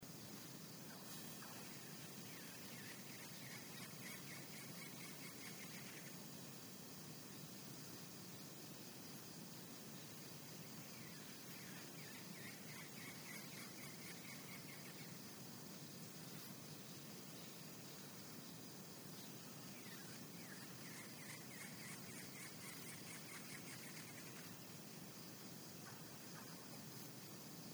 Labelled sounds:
Common Paradise Kingfisher (Tanysiptera galatea)
- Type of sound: song
- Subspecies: doris
- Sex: male
- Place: Morotai, nr Sidowa, North Maluku, Indonesia
- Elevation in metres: 70
- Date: 2014-09-08 04:58
- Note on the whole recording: Calling pre-dawn, Same individual as XC196640, XC196641, XC196642 or its partner